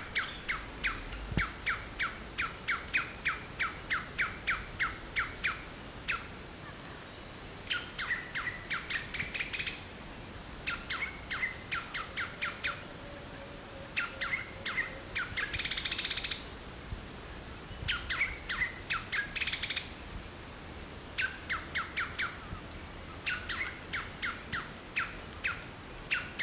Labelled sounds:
Yellow-eyed Bristlebill (Bleda ugandae)
- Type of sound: call